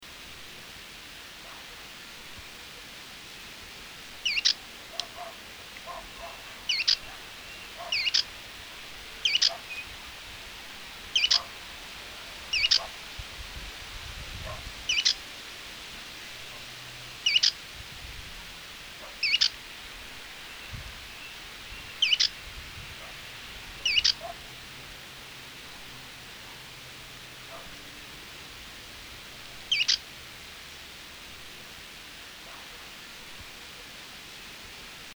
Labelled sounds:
Grey-backed Tachuri (Polystictus superciliaris)
- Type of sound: call, flight call
- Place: Crista do Palmares, Araras, Petrópolis, Rio de Janeiro, Brazil
- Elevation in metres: 1500
- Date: 2019-02-09 09:22